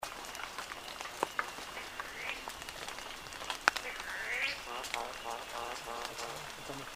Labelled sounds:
New Guinea Woodcock (Scolopax rosenbergii)
- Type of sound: song
- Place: Kumul Lodge, Enga province, Papua New Guinea
- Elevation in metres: 2700
- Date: 2009-07-29 18:45
- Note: roding over the forest just after dark